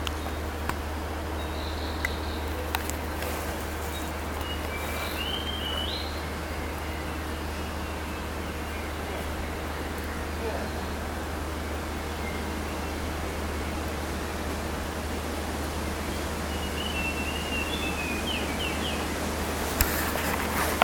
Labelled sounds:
Everett's Thrush (Zoothera everetti)
- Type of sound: approx song
- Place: Timpohan Gate Mt Kinabalu, Malaysia
- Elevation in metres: 1700
- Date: 2017-04-13 06:00